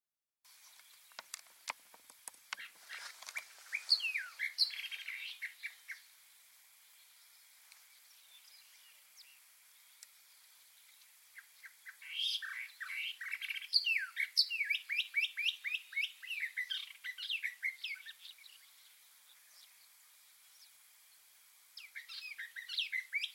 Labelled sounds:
Eastern Orphean Warbler (Curruca crassirostris)
- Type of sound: song
- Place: Urts Mountains, Armenia
- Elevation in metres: 1340
- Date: 2015-05-15 12:30